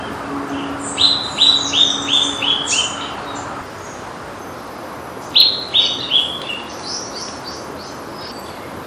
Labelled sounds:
Olivaceous Woodcreeper (Sittasomus griseicapillus)
- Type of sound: song
- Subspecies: sylviellus
- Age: adult
- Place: Setor Samambaia, mata seca, perto da UFG-Agronomia, Goiânia-Goiás, Brazil
- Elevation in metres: 750
- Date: 2020-06-03 7:10